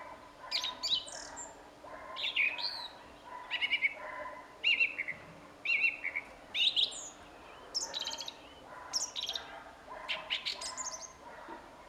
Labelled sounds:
Song Thrush (Turdus philomelos)
- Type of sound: song